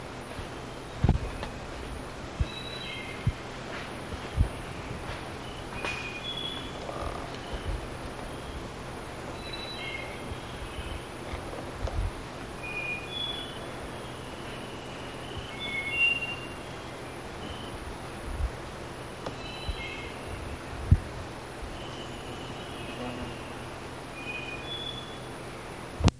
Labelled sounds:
Speckled Nightingale-Thrush (Catharus maculatus)
- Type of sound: song
- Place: Camp 1 Mirador, Volcan Sumaco, Provincia de Napo, Ecuador
- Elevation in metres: 1600
- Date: 2003-11-06 15:00